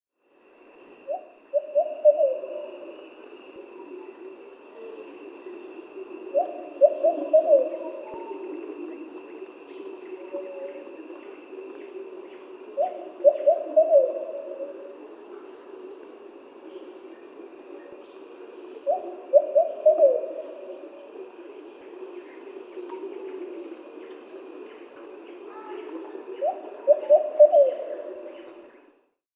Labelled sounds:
Plumbeous Pigeon (Patagioenas plumbea)
- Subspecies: wallacei